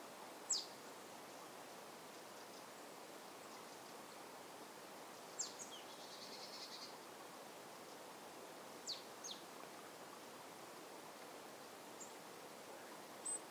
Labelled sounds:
Marsh Tit (Poecile palustris)
- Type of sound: call